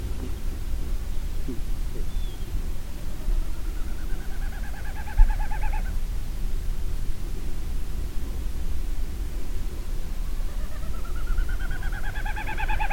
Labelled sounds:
Wilson's Snipe (Gallinago delicata)
- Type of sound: song
- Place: Tierp Municipality, Uppsala län, Sweden
- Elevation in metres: 60
- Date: 2019-04-14 20:45